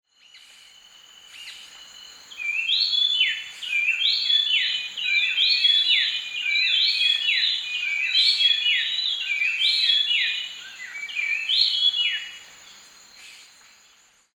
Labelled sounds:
White-breasted Wood Wren (Henicorhina leucosticta)
- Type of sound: song, songs
- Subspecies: inornata
- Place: Esmeraldas: Playa de Oro, foothill zone ca. 7 km E of village, Río Santiago, Ecuador
- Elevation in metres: 450
- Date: 1997-06-22